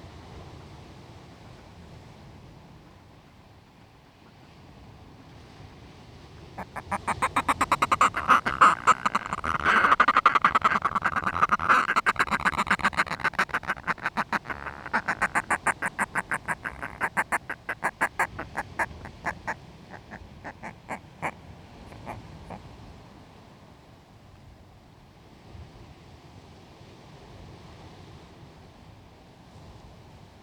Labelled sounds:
Northern Fulmar (Fulmarus glacialis)
- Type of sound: call